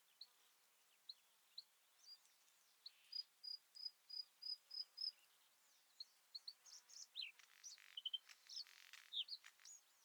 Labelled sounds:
Bluethroat (Luscinia svecica)
- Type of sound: song